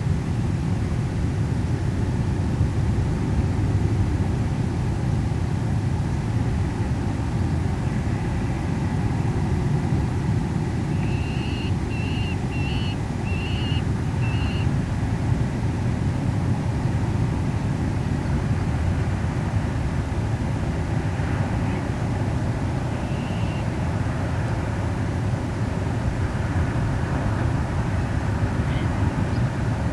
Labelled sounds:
Peregrine Falcon (Falco peregrinus)
- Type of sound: flight call